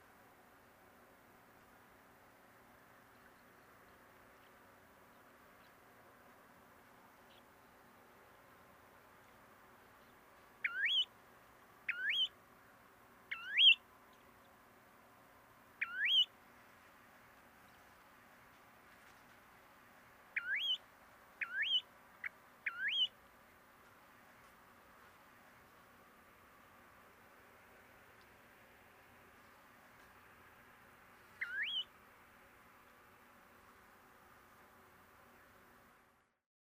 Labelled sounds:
Snowy Plover (Charadrius nivosus)
- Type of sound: call